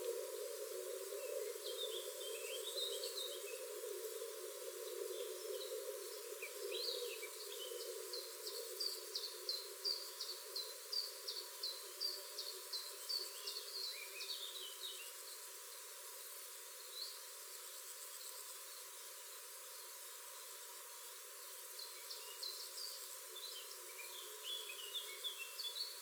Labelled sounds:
Common Chiffchaff (Phylloscopus collybita)
- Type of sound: song